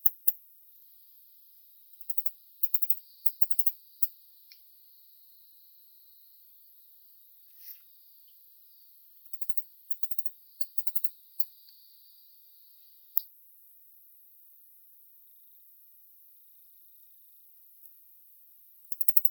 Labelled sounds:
Alpine Saw Bush-cricket (Barbitistes obtusus)